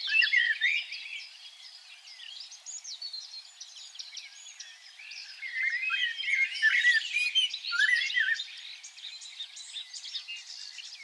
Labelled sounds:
Common Blackbird (Turdus merula)
- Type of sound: song